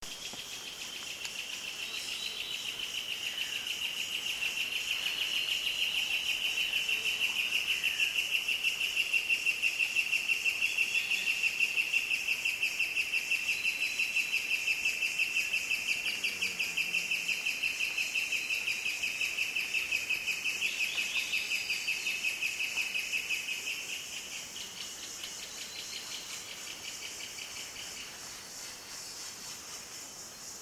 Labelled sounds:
Tawny-winged Woodcreeper (Dendrocincla anabatina)
- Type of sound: call
- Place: Chile, South of SiksaTingni, Honduras
- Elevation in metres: 150
- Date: 2017-05-15 09:00